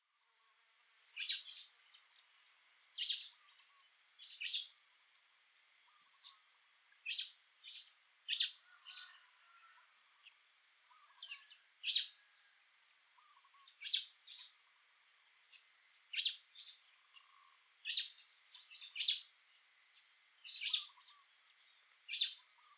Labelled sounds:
Plain-backed Sparrow (Passer flaveolus)
- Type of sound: call
- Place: Muang Champasak (lake), Champasak, Laos
- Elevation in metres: 100
- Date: 2020-10-05 07:00